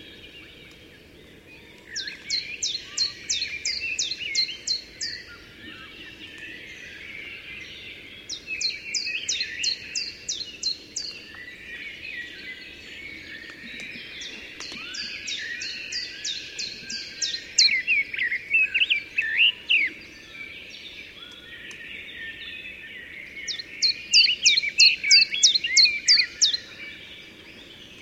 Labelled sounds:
Common Chiffchaff (Phylloscopus collybita)
- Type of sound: drumming